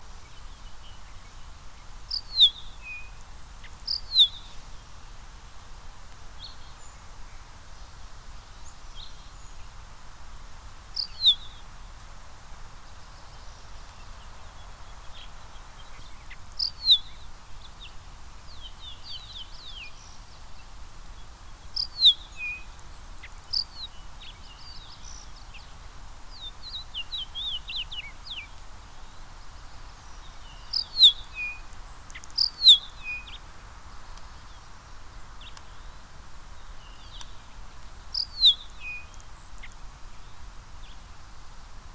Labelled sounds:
Sierra Madre Sparrow (Xenospiza baileyi)
- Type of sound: song?
- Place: La Cima, Distrito F, Mexico
- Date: 2003-04-18 08:00
- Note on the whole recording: ID certainty 100%. (Archiv. tape 169 side A track 24 seq. B)